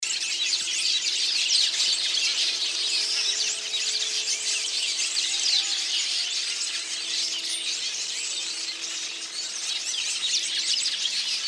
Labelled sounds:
Village Weaver (Ploceus cucullatus)
- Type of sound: call, song
- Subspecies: bohndorffi
- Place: Hoima Kontiki Hotel, Hoima, Bunyoro District, Uganda
- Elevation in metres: 1124
- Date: 2010-06-22 6:52